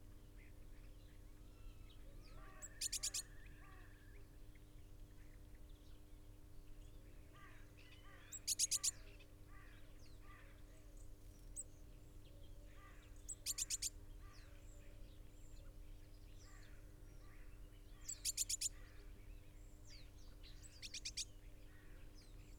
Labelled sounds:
Eurasian Blue Tit (Cyanistes caeruleus)
- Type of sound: call